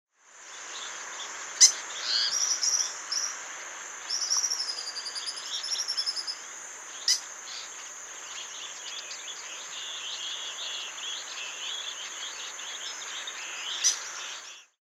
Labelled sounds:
Little Cuckoo (Coccycua minuta)